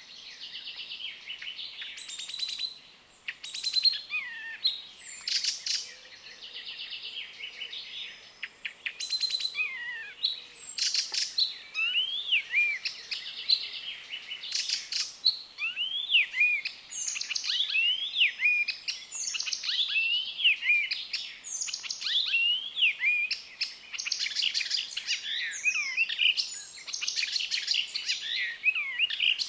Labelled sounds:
Icterine Warbler (Hippolais icterina)
- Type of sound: song